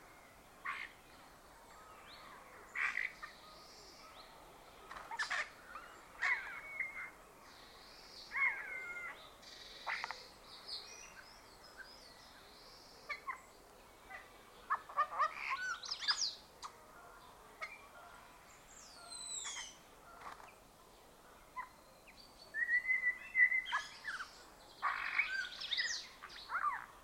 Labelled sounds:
Common Starling (Sturnus vulgaris)
- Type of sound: song